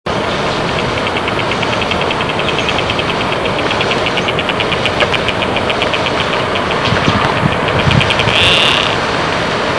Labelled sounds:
Rufous-tailed Plantcutter (Phytotoma rara)
- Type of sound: song
- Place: Santo Domingo, V Region., Chile
- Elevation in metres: 40
- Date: 2003-11-21 00:02